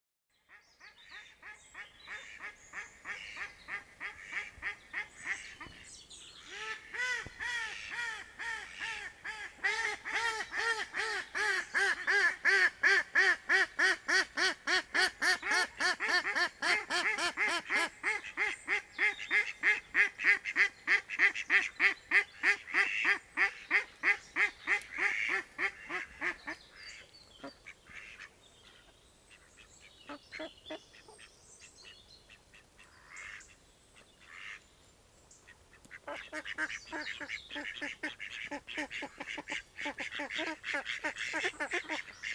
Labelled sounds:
Mallard (Anas platyrhynchos)
- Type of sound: call, song
- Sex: female, male
- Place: Arrondissement de Lorient (near Groix), Morbihan, Brittany, étang de Saint-Armand, France
- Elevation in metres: 20
- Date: 2011-09-10 19:44
- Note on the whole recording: AudioMoth